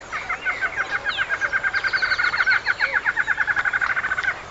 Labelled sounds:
Barred Antshrike (Thamnophilus doliatus)
- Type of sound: song
- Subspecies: nigrescens
- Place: Bachaquero, Venezuela
- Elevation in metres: 10
- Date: 2011-03-14